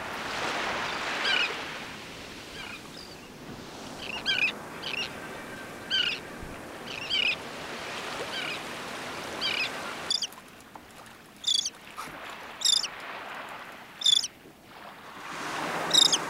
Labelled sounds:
Lesser Crested Tern (Thalasseus bengalensis)